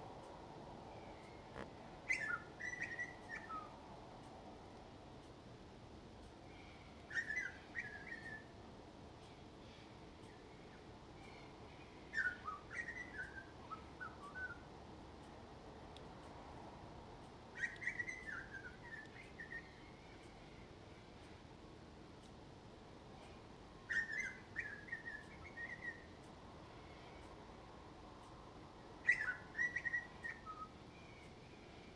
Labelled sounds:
Grey Butcherbird (Cracticus torquatus)
- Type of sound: dawn song